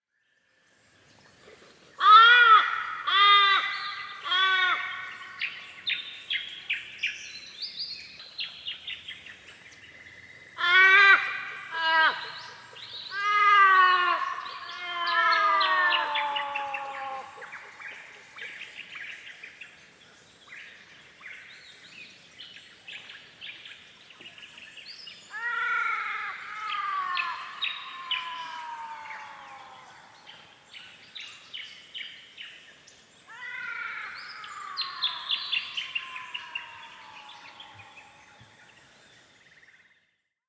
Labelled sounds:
Australian Raven (Corvus coronoides)
- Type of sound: call, song
- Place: Bellbrook, New South Wales, Australia
- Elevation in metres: 110
- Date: 2013-07-17 09:30